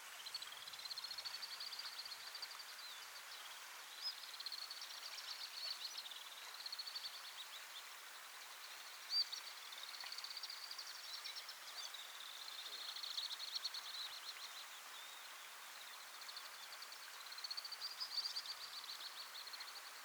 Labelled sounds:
Alpine Swift (Tachymarptis melba)
- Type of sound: call